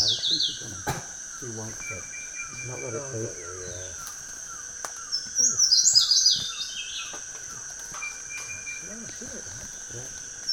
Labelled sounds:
Limestone Leaf Warbler (Phylloscopus calciatilis)
- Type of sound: song